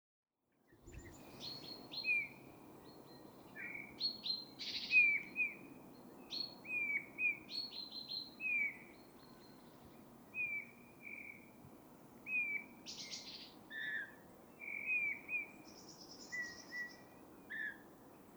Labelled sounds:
Eurasian Bullfinch (Pyrrhula pyrrhula)
- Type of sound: song
- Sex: male
- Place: Stange, Hedmark, Norway
- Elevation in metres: 150
- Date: 2019-02-28 10:24